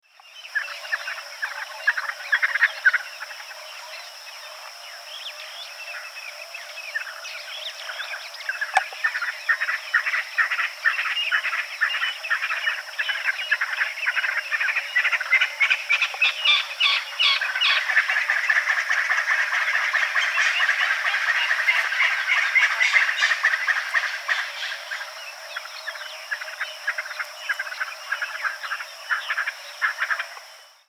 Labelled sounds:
Hildebrandt's Spurfowl (Pternistis hildebrandti)
- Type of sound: call
- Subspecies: hildebrandti
- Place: Ngulia Lodge, Tsavo West NP, Kenya
- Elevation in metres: 950
- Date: 2017-04-03 07:30